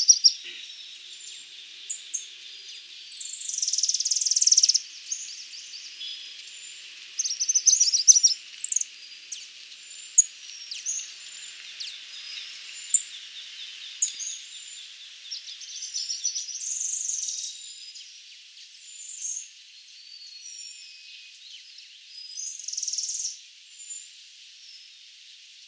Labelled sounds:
Buff-barred Warbler (Phylloscopus pulcher)